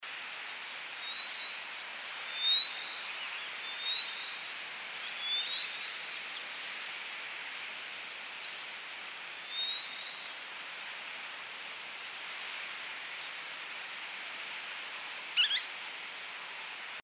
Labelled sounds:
Cinnamon-breasted Warbler (Euryptila subcinnamomea)
- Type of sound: song
- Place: Skitterykloof, South Africa
- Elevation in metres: 550
- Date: 2019-10-22 08:51